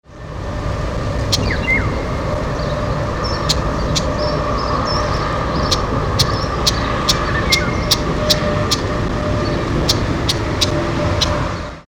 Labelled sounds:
Red-backed Shrike (Lanius collurio)
- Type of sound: call
- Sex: male
- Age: adult
- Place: Camping Urbión, Abejar, Soria, Castilla y León, Spain
- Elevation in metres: 1100
- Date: 2020-07-21 11:00